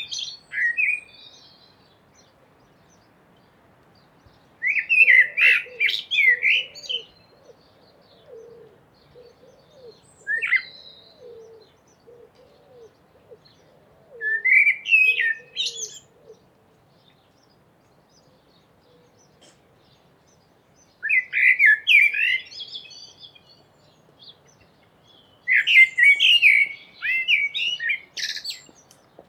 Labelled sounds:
Common Blackbird (Turdus merula)
- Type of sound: song